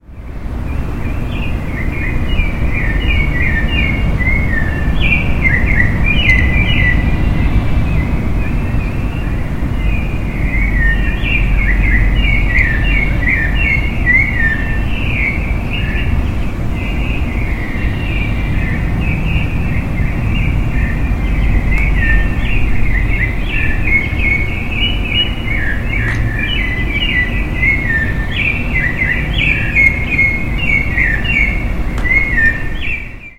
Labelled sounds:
Rufous-bellied Thrush (Turdus rufiventris)
- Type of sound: song
- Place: Indianópolis, São Paulo city, São Paulo State, Brazil
- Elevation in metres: 750
- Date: 2012-09-02 04:00